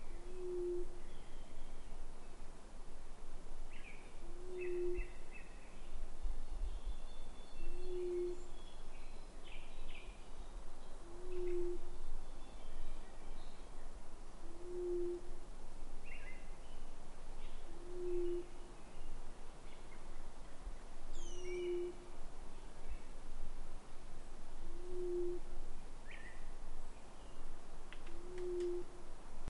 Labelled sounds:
White-faced Quail-Dove (Zentrygon albifacies)
- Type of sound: song